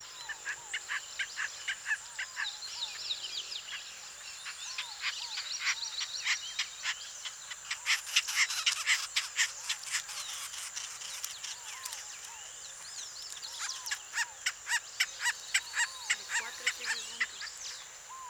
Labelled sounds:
Velasquez's Woodpecker (Melanerpes santacruzi)
- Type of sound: call
- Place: Boca del Río, Boca del Río, Veracruz, Mexico
- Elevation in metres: 0
- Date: 2023-07-14 07:14